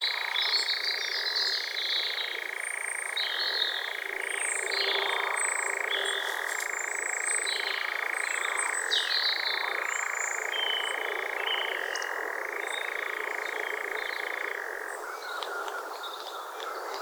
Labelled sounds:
European Nightjar (Caprimulgus europaeus)
- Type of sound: call, song
- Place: Leusden, Leusden, Utrecht, Netherlands
- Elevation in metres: 40
- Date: 2016-05-26 22:00